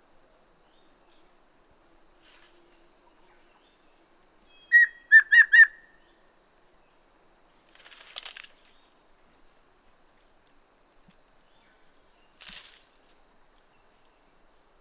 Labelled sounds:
Bay Antpitta (Grallaria capitalis)
- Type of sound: song